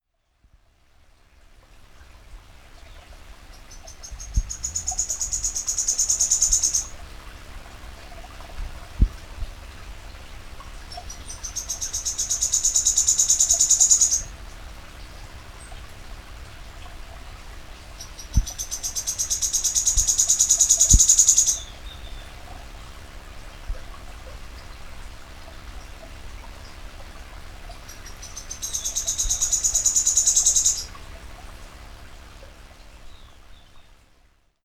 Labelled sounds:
Sharp-tailed Streamcreeper (Lochmias nematura)
- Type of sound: call
- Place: Jundiaí, SP. Serra do Japi, Brazil
- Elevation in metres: 950
- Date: 2016-09-05 07:00
- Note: ID 100% certain; filter: amplify (+4dB); altitudinal atlantic forest, near a stream; ~3m from mic; temperature around 17ºC (w/ mist). Recorded with ZOOM H5n and Sennheiser ME66 shotgun mic